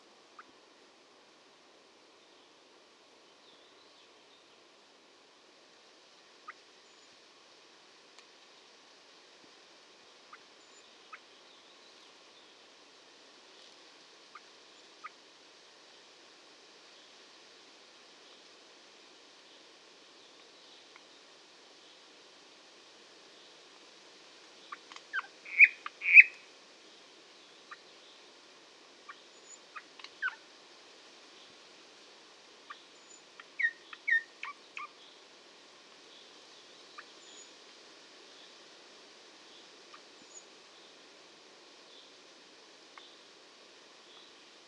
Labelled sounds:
Thrush Nightingale (Luscinia luscinia)
- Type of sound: song, subsong
- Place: Tähtvere Parish, Tartu maakond, Estonia
- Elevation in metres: 30
- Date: 2020-07-05 22:00